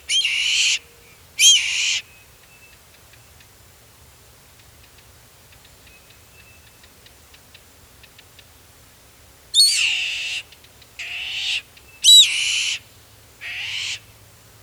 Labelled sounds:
Yellow-headed Caracara (Milvago chimachima)